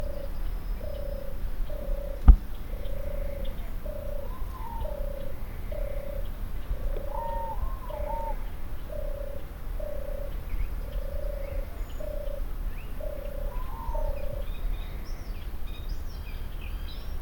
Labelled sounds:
European Turtle Dove (Streptopelia turtur)
- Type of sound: call
- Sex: male
- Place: Gmina Brodnica (near Grzybno), śremski, wielkopolskie, Poland
- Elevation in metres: 70
- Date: 2020-07-19 08:30